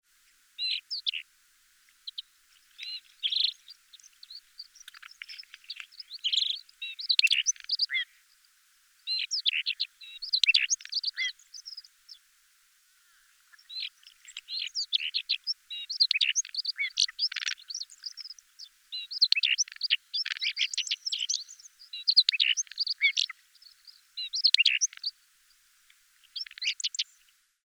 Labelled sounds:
Alpine Accentor (Prunella collaris)
- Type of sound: song
- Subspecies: collaris
- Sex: male
- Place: Vysoké Tatry, Poprad, Prešovský kraj, Slovakia
- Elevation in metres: 1800
- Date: 2017-05-08 14:00